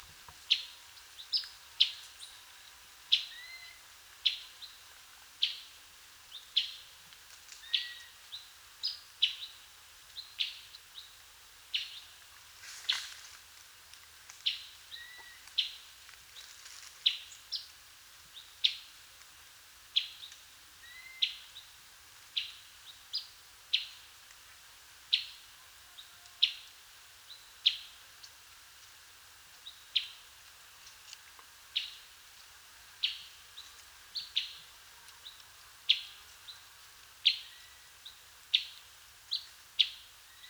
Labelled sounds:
Hepatic Tanager (Piranga hepatica)
- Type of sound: call
- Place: San Augustin Etla, camino al bosque, Mexico
- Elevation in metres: 1900
- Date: 2021-02-06 10:00